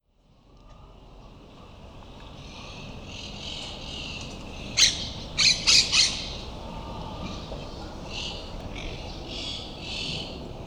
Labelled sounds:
Monk Parakeet (Myiopsitta monachus)
- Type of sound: call
- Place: Fiano Romano, Città Metropolitana di Roma, Lazio, Italy
- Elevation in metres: 90
- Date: 2022-08-20 08:53